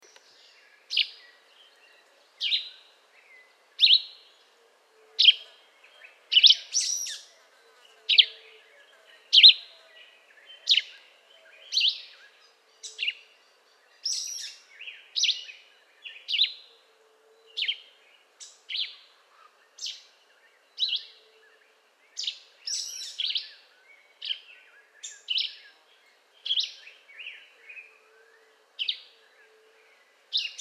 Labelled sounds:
Yellow-green Vireo (Vireo flavoviridis)
- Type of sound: song
- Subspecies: hypoleucus
- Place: Cañón Cieneguilla, Alamos, Sonora, MX, Mexico
- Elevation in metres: 400
- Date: 2019-07-25 08:44